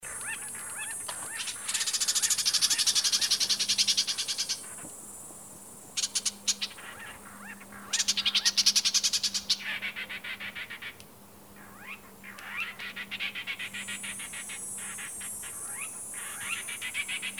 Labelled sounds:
Boucard's Wren (Campylorhynchus jocosus)
- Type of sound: call, song
- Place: Oaxaca, El Yagul Ruins, Mexico
- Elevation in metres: 1675
- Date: 2007-03-02 10:25
- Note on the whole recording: Response to playback from group of six from deciduous scrub dominated by cactus